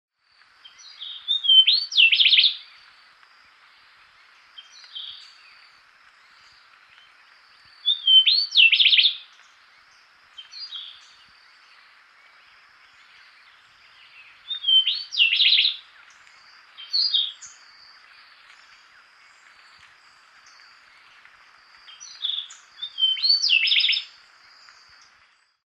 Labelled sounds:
Rufous-breasted Wren (Pheugopedius rutilus)
- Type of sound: song
- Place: Yacambu NP, Lara, Venezuela
- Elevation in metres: 1300
- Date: 1996-07-04 08:00
- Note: ID certainty 100%. (Archiv. tape 45 side B track 2 seq. A)